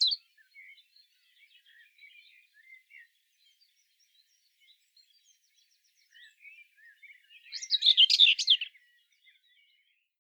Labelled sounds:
Common Whitethroat (Curruca communis)
- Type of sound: song